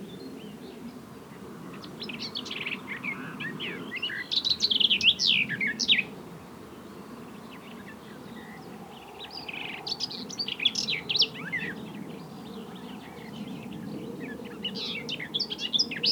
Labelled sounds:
Garden Warbler (Sylvia borin)
- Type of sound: song